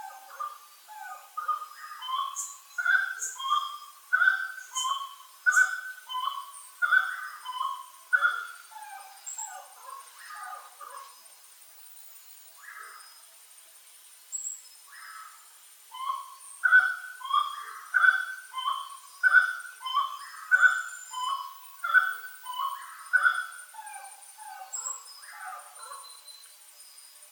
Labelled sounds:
Grey-cowled Wood Rail (Aramides cajaneus)
- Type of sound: song